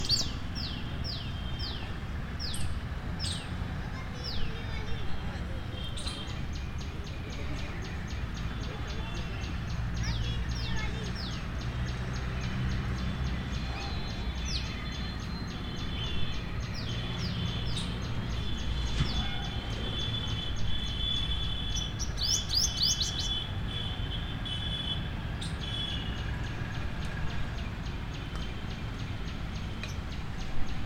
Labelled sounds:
Purple Sunbird (Cinnyris asiaticus)
- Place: Dehradun, Dehradun, Uttarakhand, India
- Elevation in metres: 600
- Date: 2021-04-14 08:00